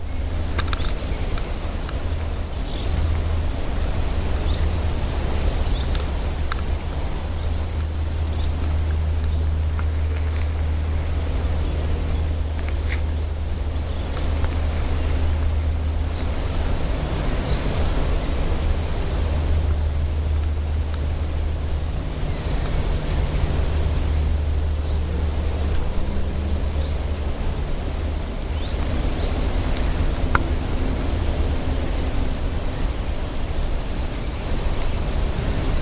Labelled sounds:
Goldcrest (Regulus regulus)
- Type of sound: song
- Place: Segeberg (near Buchholz Forstgutsbezirk), Schleswig-Holstein, Germany
- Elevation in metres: 60
- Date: 2013-05-03 19:35